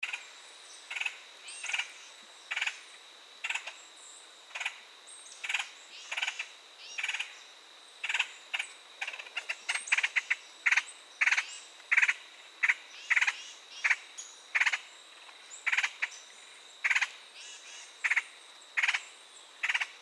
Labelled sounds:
Red-headed Woodpecker (Melanerpes erythrocephalus)
- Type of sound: call
- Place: Oxford, Lafayette County, Mississippi, United States
- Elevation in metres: 90
- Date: 2015-11-11 12:30
- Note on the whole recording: Foraging about 2/3 of the way up a large red oak on the interior branches and trunk. All three birds chattering and chasing one another. Distance from microphone ~20m. State waterfowl refuge along the margins of USACE flood control reservoir. Strip along the lake margins ~1km wide of moist soil grassland with mix of forbs, native warm season grasses (Andropogon, Schyzachyrium, Eragrostis, Aristida, etc.), and some sparse woody vegetation (Cephalanthus, Quercus saplings, etc.) bounded by oak hickory forest and, in places, pine plantation. Three or four shallow waterfowl impoundments partially flooded in the winter. Edited in Adobe Audition. Butterworth high-pass filter, order 3, cutoff frequency 700 Hz. Fostex FR-2 digital recorder with Sennheiser microphone and Telinga pro 22" parabolic reflector